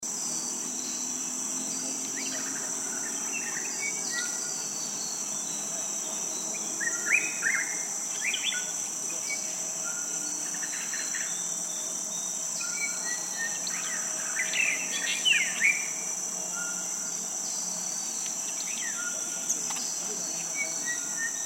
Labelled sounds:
Common Bulbul (Pycnonotus barbatus)
- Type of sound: song
- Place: Jozani, Kati, Unguja South Region, Tanzania
- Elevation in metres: 10
- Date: 2019-10-02 07:30